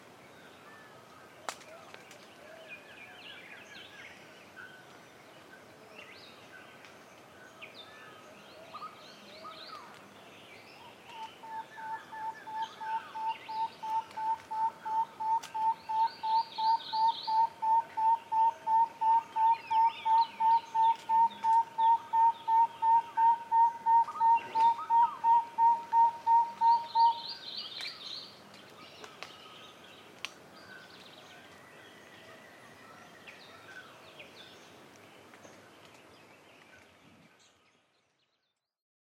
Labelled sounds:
Spotted Bamboowren (Psilorhamphus guttatus)
- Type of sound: song